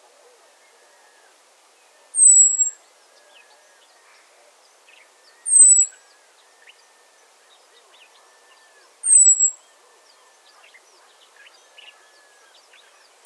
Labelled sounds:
Common Blackbird (Turdus merula)